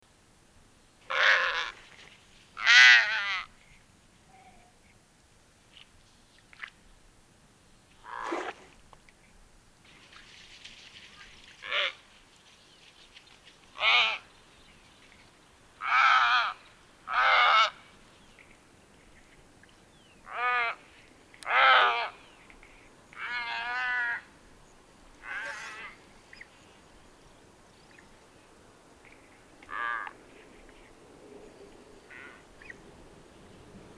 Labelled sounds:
White-necked Heron (Ardea pacifica)
- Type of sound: call
- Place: Cunnamulla - Eulo Road, Queensland, Australia
- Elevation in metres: 180
- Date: 2016-01-07 15:00
- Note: calls from a bird flushing from a roadside ditch in an open, flooded agricultural area surrounded by mulga woodland